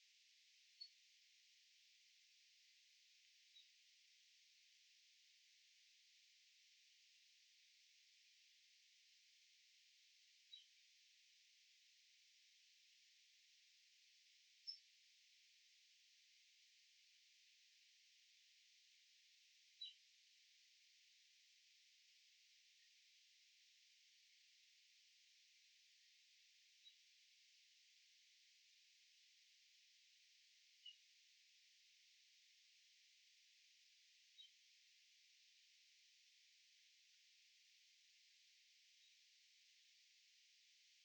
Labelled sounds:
Ortolan Bunting (Emberiza hortulana)
- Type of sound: nocturnal flight call
- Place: Nijmegen, Nijmegen, Gelderland, Netherlands
- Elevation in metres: 30
- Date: 2022-08-20 04:05